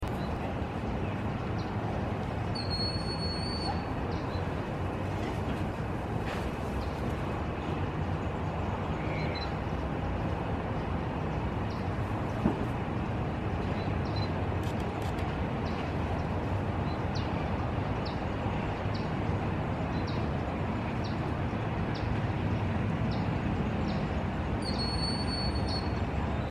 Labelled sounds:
Broad-winged Hawk (Buteo platypterus)
- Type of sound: call
- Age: adult
- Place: Jardin Botanico, Quito, Ecuador
- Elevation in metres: 2800
- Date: 2015-12-30 07:30